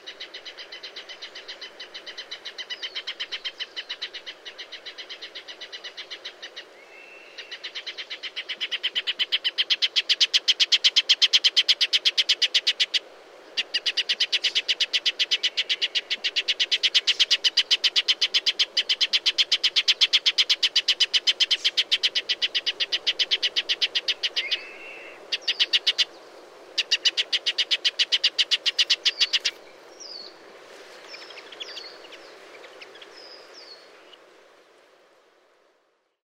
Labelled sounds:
Shining Sunbird (Cinnyris habessinicus)